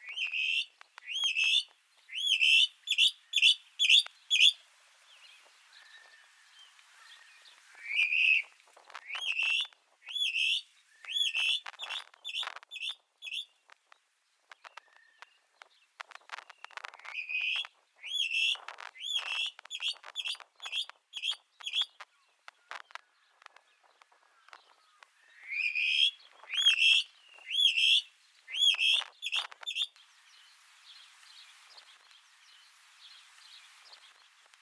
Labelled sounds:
Plumbeous Rail (Pardirallus sanguinolentus)
- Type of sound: call